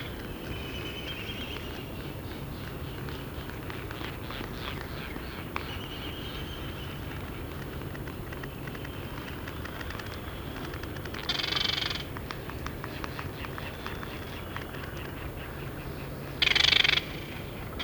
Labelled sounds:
Black Noddy (Anous minutus)
- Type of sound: call